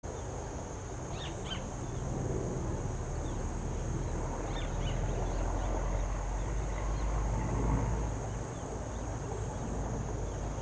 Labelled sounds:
Crested Treeswift (Hemiprocne coronata)
- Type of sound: call
- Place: Tambon Mae Win, อำเภอ แม่วาง, Chang Wat Chiang Mai, Thailand
- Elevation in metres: 420
- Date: 2018-11-18 17:00